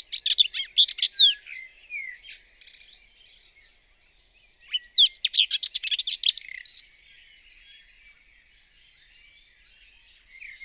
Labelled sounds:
Common Whitethroat (Curruca communis)